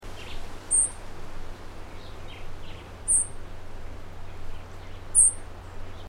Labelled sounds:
Greater Antillean Bullfinch (Melopyrrha violacea)
- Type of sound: call
- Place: Andros, Bahamas
- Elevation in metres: 0
- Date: 2010-04-25